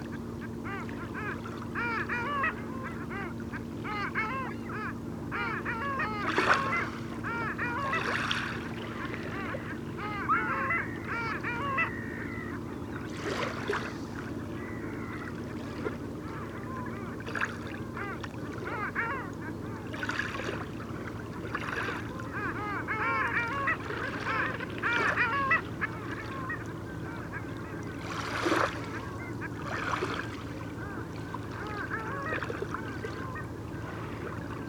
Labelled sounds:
Long-tailed Duck (Clangula hyemalis)
- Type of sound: call
- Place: Kolkasrags, Latvia
- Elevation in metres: 0
- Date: 2007-04-15 15:27